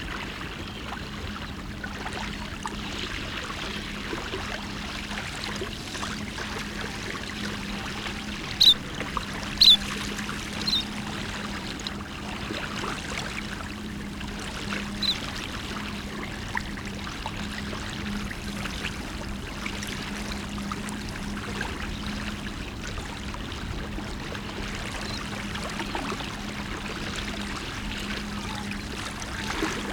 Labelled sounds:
Least Tern (Sternula antillarum)
- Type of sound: flight call